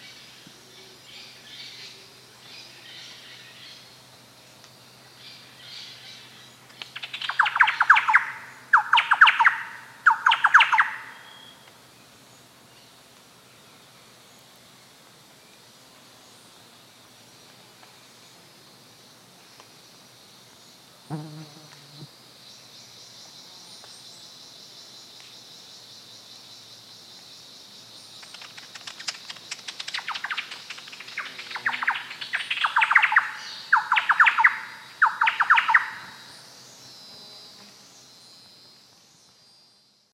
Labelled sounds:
Thrush-like Wren (Campylorhynchus turdinus)